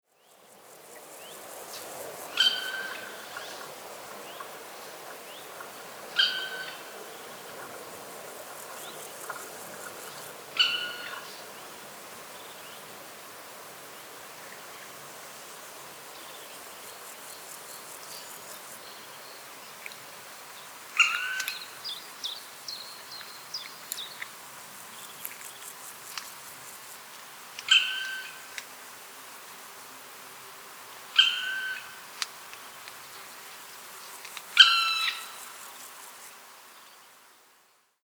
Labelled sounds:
Black Woodpecker (Dryocopus martius)
- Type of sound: call
- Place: Naturpark Stromberg-Heuchelberg, Baden-Württemberg, Germany
- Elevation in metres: 360
- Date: 2014-07-02
- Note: Early evening. Edge of mixed forest next to a clearing